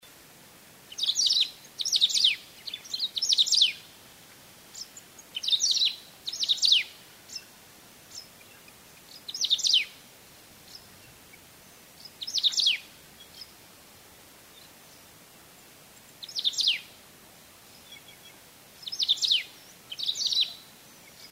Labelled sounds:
Black-throated Saltator (Saltatricula atricollis)
- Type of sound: song
- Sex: female, male
- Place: Mirangaba, Bahia, Brazil
- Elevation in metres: 850
- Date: 2015-06-02 06:30